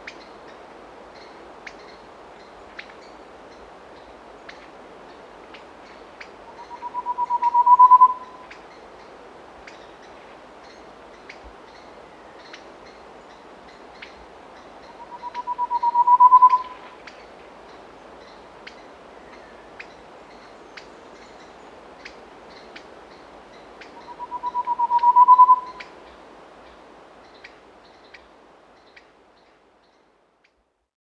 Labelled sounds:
Grey-naped Antpitta (Grallaria griseonucha)
- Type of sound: song